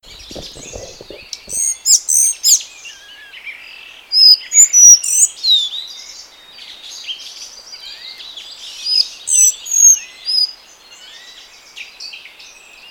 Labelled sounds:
Collared Flycatcher (Ficedula albicollis)
- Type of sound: song
- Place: Beijershamn on Öland, Sweden
- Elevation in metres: 0
- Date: 2019-05-17 07:00